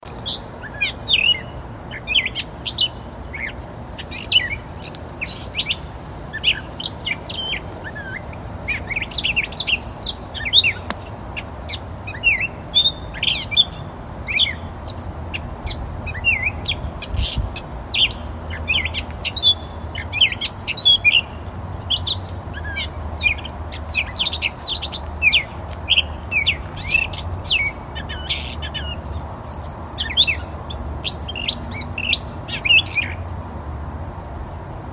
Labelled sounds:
Grey Catbird (Dumetella carolinensis)
- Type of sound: song
- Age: adult
- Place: Missoula, Missoula County, Montana, United States
- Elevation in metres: 1000
- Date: 2021-06-28 10:00
- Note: Urban natural riparian restoration area. Lots of people around, along a river with some noise. Noise reduction and amplified in Audacity